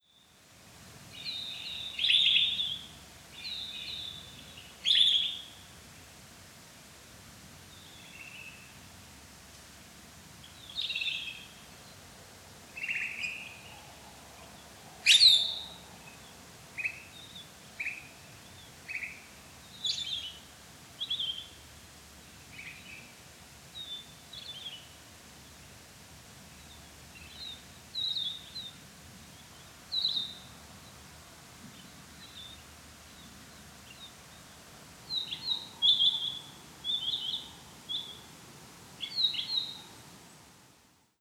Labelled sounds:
Pine Grosbeak (Pinicola enucleator)
- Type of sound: call
- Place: Bådahällan, Umeå Municipality, Västerbotten County, Sweden
- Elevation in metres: 0
- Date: 2023-01-24 10:30
- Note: SNR 40dB (ISO/ITU)